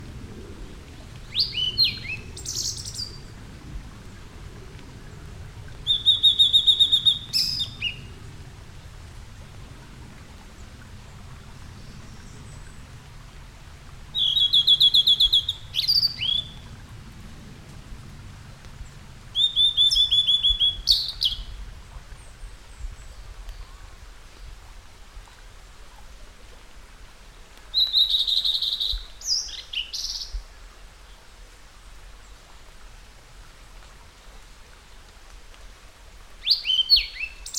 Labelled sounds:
Blue-and-white Flycatcher (Cyanoptila cyanomelana)
- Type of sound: song
- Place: Seoul, Seoul, South Korea
- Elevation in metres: 130
- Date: 2020-05-16 7:57